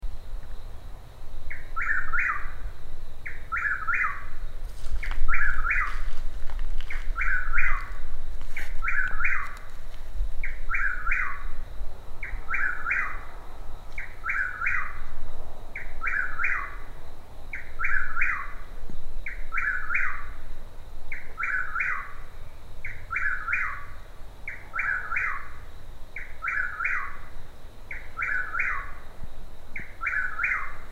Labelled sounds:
Chuck-will's-widow (Antrostomus carolinensis)
- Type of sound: song
- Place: Walnut Grove campsite, Milford Lake SP, Geary County, Kansas, United States
- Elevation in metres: 360
- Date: 2017-05-11 20:50
- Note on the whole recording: Natural song from bird in taller deciduous and juniper woods near ravine adjacent to campgrounds